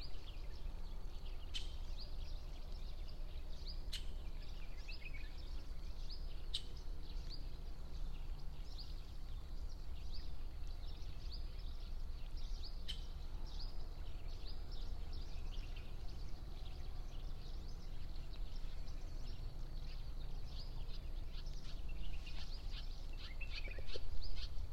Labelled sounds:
Sind Woodpecker (Dendrocopos assimilis)
- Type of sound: call